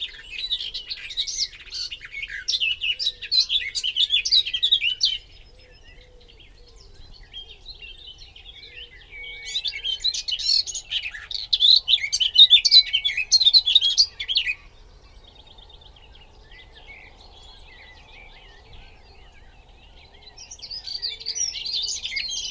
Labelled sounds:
Garden Warbler (Sylvia borin)
- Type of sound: song